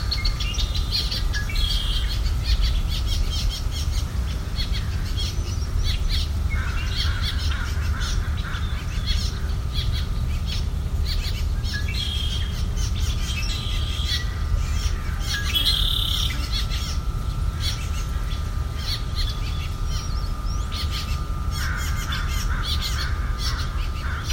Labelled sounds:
Red-winged Blackbird (Agelaius phoeniceus)
- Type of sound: begging call